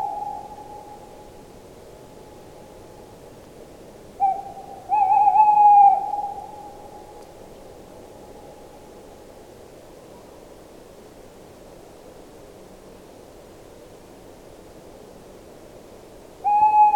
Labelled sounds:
Tawny Owl (Strix aluco)